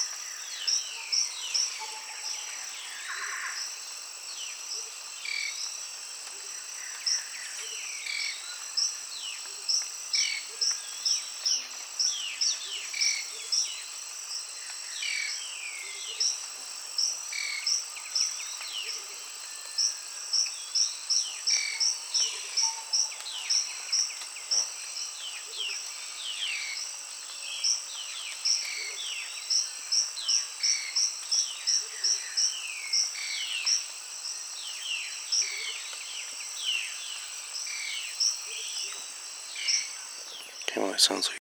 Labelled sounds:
Acre Tody-Tyrant (Hemitriccus cohnhafti)